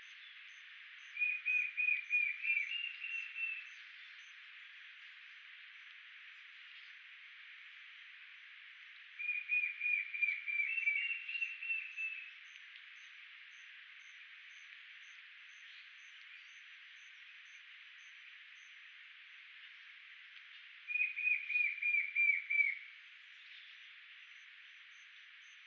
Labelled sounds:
White-shouldered Fire-eye (Pyriglena leucoptera)
- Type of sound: song